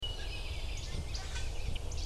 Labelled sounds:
Common Grackle (Quiscalus quiscula)
- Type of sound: call
- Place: Wood Buffalo (near Fort McMurray), Division No. 16, Alberta, Canada
- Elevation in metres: 260
- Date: 2013-06-01 05:00